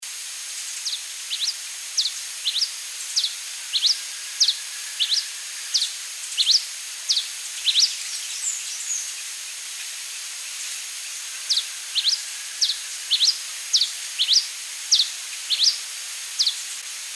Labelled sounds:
Grey Pileated Finch (Coryphospingus pileatus)
- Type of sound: song
- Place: Rio Doce State Park, Minas Gerais, Brazil
- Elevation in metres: 170
- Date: 1997-03-02 10:30